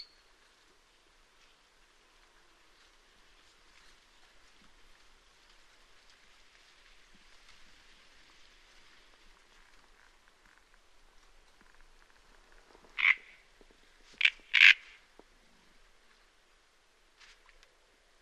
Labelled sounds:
Great Reed Warbler (Acrocephalus arundinaceus)
- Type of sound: song